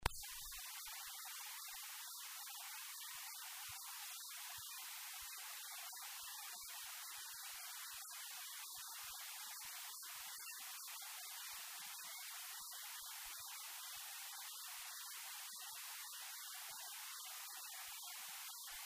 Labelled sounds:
White-backed Stilt (Himantopus melanurus)
- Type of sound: call
- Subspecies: melanurus
- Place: Wetland Batuco, Batuco, Región Metropolitana, Chile
- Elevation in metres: 600
- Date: 2010-06-08 11:45
- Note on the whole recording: Perrito (pelea)